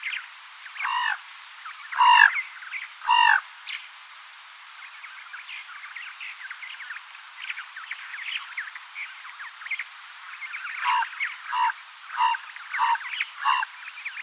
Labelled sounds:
White-necked Raven (Corvus albicollis)